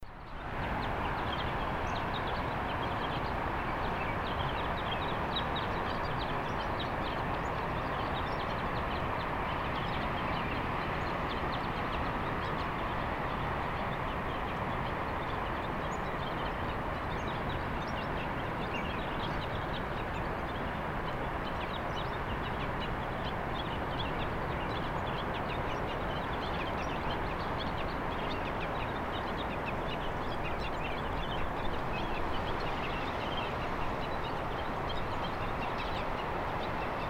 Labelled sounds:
Red Crossbill (Loxia curvirostra)
- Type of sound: call
- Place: Zortman, Blaine County, Montana, United States
- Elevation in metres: 1400
- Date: 2016-04-09 10:20